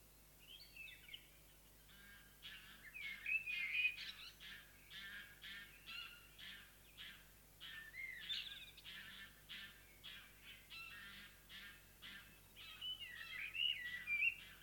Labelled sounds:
Common Blackbird (Turdus merula)
- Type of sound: dawn song